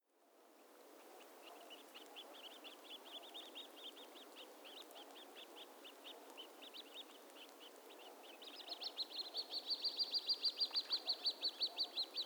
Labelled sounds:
Little Grebe (Tachybaptus ruficollis)
- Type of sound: begging call, call
- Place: Gmina Wyry (near Tychy), Powiat mikołowski, śląskie, Poland
- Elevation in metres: 260
- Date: 2020-08-29 19:20